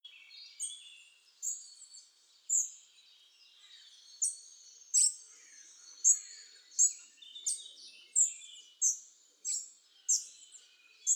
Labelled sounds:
Spotted Flycatcher (Muscicapa striata)
- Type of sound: song
- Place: Ville-d'Avray, Hauts-de-Seine, Île-de-France, France
- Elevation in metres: 130
- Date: 2019-05-18 13:00